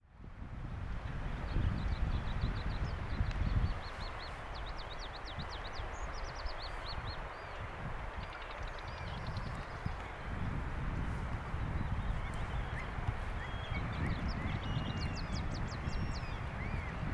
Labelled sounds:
Pallas's Leaf Warbler (Phylloscopus proregulus)
- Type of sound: song
- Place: Lågskär, Lemland, Finland
- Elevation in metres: 10
- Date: 2019-05-19 13:00